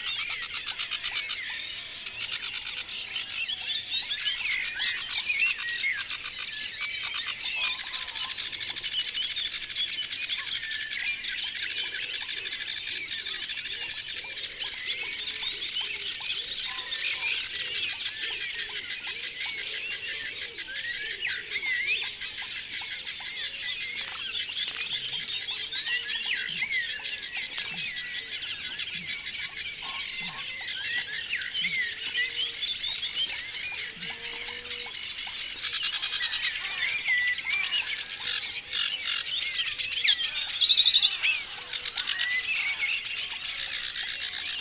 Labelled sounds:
Sedge Warbler (Acrocephalus schoenobaenus)